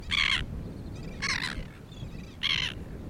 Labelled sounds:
Greater Crested Tern (Thalasseus bergii)
- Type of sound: flight call
- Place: Al Hadd, Ash Sharqiyah South Governorate, Oman
- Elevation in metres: 0
- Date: 2023-10-25 16:00